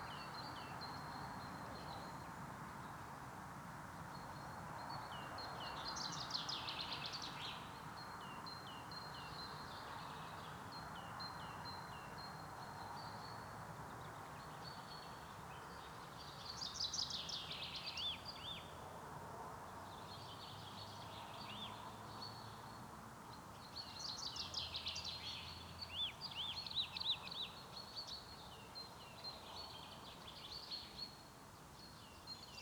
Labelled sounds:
Woodlark (Lullula arborea)
- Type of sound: flight call
- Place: Gambaiseuil, Yvelines, Île-de-France, France
- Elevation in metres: 150
- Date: 2018-02-18 08:00